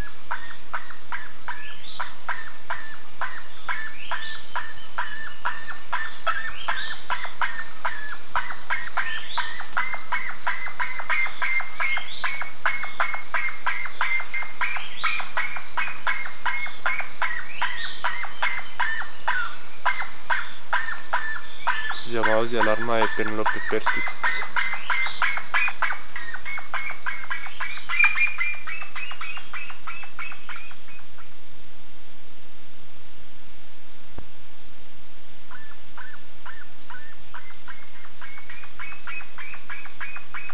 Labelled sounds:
Cauca Guan (Penelope perspicax)
- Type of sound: alarm call